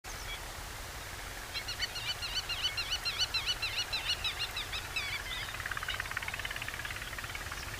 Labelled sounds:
Black-tailed Godwit (Limosa limosa)
- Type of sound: song
- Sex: male
- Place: salinas de bonanza, sanlúcar de barrameda, cádiz, andalucía, Spain
- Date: 2016-06-18
- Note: Grabado por audiotrampeo al amanecer en zona de salinas